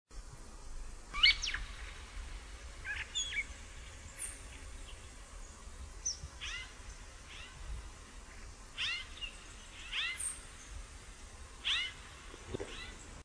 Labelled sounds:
Golden-winged Cacique (Cacicus chrysopterus)
- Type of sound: call, song
- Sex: female, male
- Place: Reserva Guaraní, Misiones, -26.55, -54.13, Argentina
- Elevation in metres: 460
- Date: 2005-04-01 08:30
- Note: Song and calls of a cacique pair that followed a mixed flock in the forest